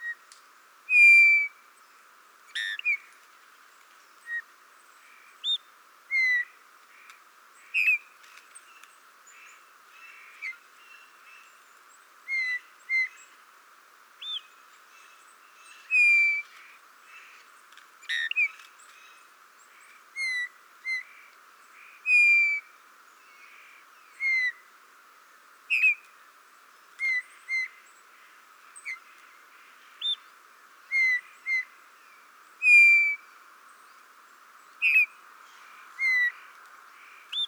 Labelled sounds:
Eurasian Bullfinch (Pyrrhula pyrrhula)
- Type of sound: song